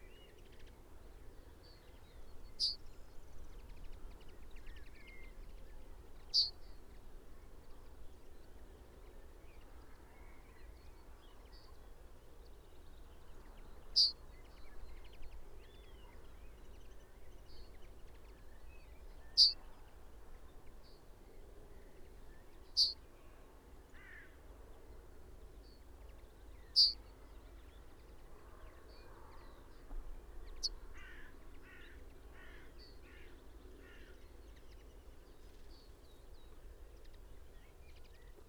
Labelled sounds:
Yellowhammer (Emberiza citrinella)
- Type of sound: call
- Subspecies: citrinella
- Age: adult
- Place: Ryedale District (near West Lutton), North Yorkshire, England, United Kingdom
- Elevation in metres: 90
- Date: 2022-05-12 06:35